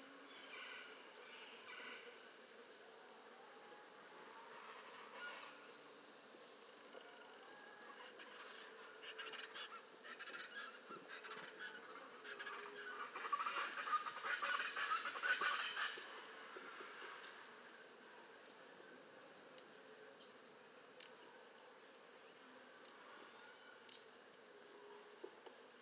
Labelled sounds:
Rufous-bellied Chachalaca (Ortalis wagleri)